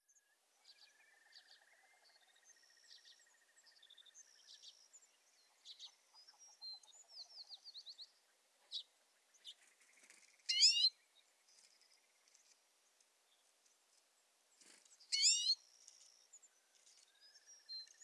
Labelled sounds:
Arctic Redpoll (Acanthis hornemanni)
- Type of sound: call
- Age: adult
- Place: Old Crow Basin - Vuntut National Park, Canada
- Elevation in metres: 300
- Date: 2019-05-19 06:30